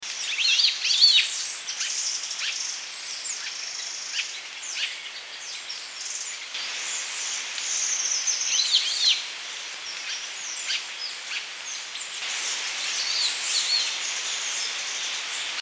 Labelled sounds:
Javan Cuckooshrike (Coracina javensis)
- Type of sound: call
- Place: Gunung Halimun-Salak National Park, West Java, Indonesia
- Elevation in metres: 1600
- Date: 2016-07-21 10:05